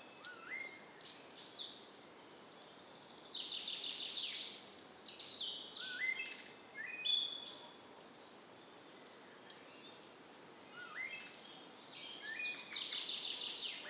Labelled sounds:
Great Tit (Parus major)
- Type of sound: call